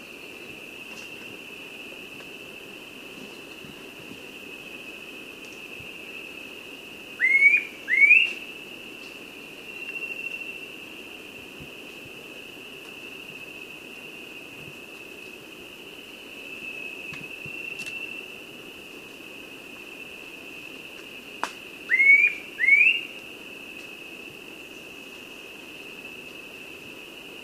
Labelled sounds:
Santa Marta Antpitta (Grallaria bangsi)
- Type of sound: song